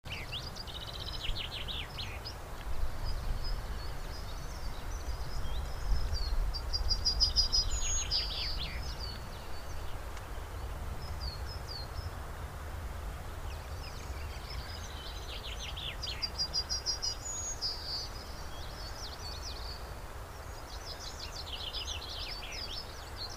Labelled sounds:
Yellowhammer (Emberiza citrinella)
- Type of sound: song
- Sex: male
- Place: Valle del Bujaruelo, Huesca, Aragón, Spain
- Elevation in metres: 1200
- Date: 2017-04-26
- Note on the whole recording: Grabado en un bosque de alta montaña cerca de su límite superior de altitud